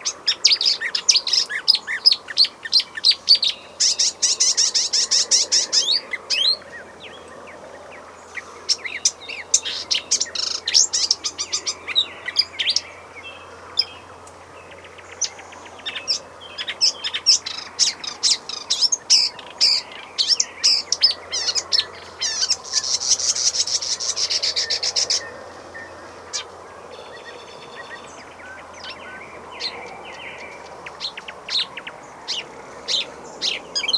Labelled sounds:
Marsh Warbler (Acrocephalus palustris)
- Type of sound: song